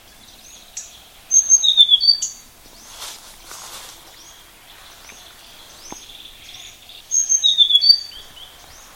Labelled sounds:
Indochinese Blue Flycatcher (Cyornis sumatrensis)
- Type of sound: call, song
- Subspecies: indochina
- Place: Tmat Boey, Preah Vihear Province, Cambodia
- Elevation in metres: 70
- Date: 2016-02-09 08:00